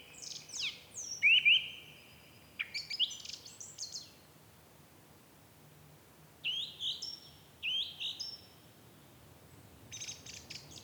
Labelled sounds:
Song Thrush (Turdus philomelos)
- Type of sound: song